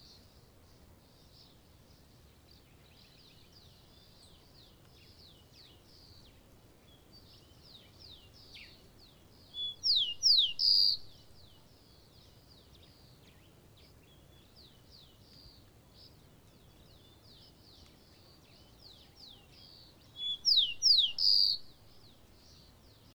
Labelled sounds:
Rufous-collared Sparrow (Zonotrichia capensis)
- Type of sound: song